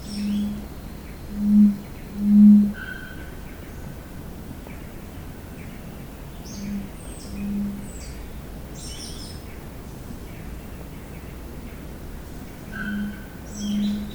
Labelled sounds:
Red-ruffed Fruitcrow (Pyroderus scutatus)
- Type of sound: song